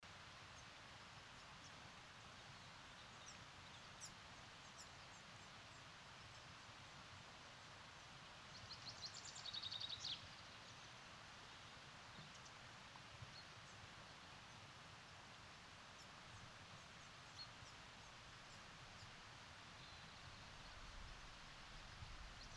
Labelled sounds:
Common Chaffinch (Fringilla coelebs)
- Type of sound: call, song
- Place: Valle del Guadiato (near Villaviciosa de Córdoba), Córdoba, Andalucía, Spain
- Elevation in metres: 320
- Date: 2018-03-26